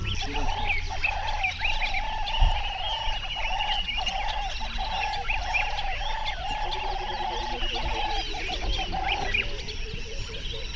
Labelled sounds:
Ross's Turaco (Tauraco rossae)
- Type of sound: song
- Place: Rwakobo Lodge, Uganda
- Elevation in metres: 1300
- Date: 2020-03-01 08:00